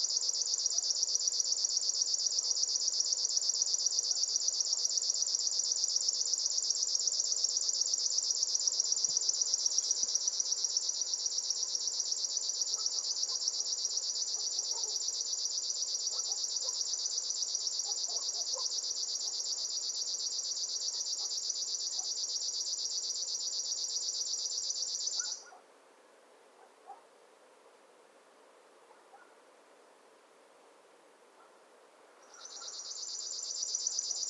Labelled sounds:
River Warbler (Locustella fluviatilis)
- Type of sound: song